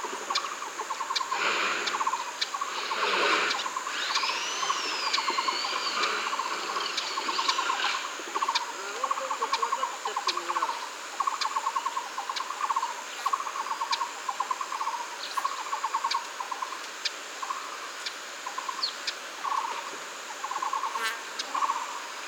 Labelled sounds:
Russet Sparrow (Passer cinnamomeus)
- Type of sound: call